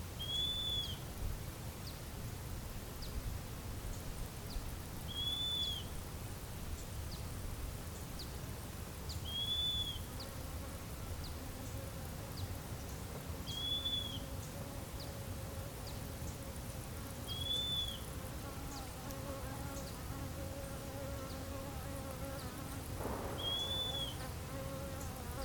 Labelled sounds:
Eastern Wood Pewee (Contopus virens)
- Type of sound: call
- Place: Finca El Pilar, San Cristobal El Bajo, Sacatepequez, Guatemala
- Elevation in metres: 1700
- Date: 2017-11-04 14:30